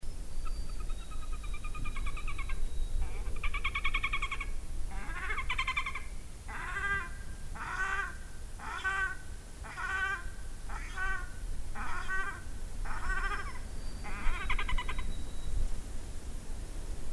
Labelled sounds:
Red-necked Grebe (Podiceps grisegena)
- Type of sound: call
- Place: Wood Buffalo, Division No. 16, Alberta, Canada
- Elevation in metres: 300
- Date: 2014-06-26 05:00
- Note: recorded with SM2 Wildlife Acousic recorder